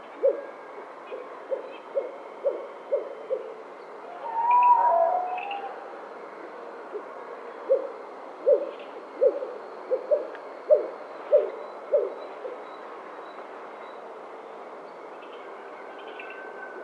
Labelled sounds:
Mottled Owl (Strix virgata)